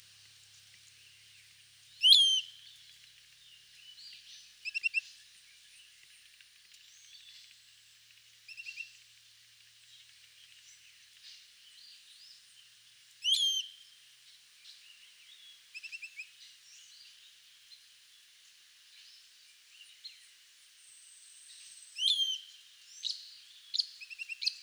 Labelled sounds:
Piratic Flycatcher (Legatus leucophaius)
- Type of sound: song
- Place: La Nueva Esperanza, San Juan Bautista Valle Nacional, Oaxaca, Mexico
- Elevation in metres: 550
- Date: 2024-04-13 15:51